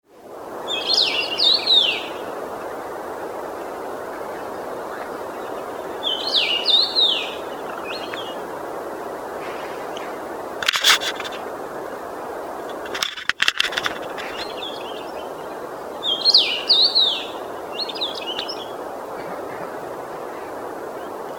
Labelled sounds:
Common Rosefinch (Carpodacus erythrinus)
- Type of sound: song
- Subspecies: grebnitskii
- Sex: male
- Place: Yelizovsky District, Kamchatka Krai, Russian Federation
- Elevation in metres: 130
- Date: 2019-06-18 06:30